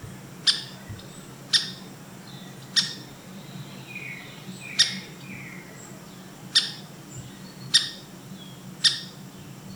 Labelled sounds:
Streaked Flycatcher (Myiodynastes maculatus)
- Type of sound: call
- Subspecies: insolens
- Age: adult
- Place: Casa Blanca, Jesús Carranza, Veracruz, Mexico
- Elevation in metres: 70
- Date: 2023-04-05 09:00